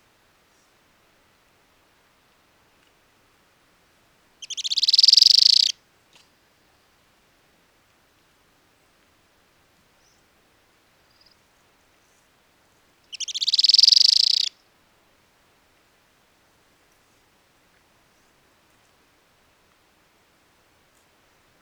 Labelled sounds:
Streak-backed Canastero (Asthenes wyatti)
- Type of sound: song